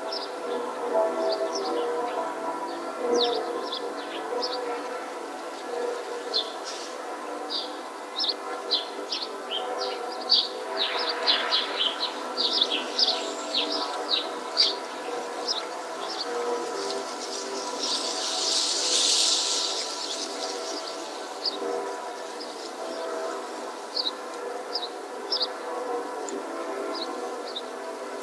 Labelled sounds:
House Sparrow (Passer domesticus)